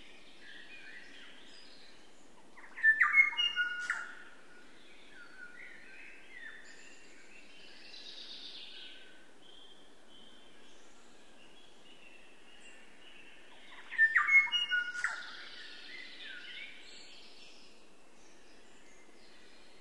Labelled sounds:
New Zealand Bellbird (Anthornis melanura)
- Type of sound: song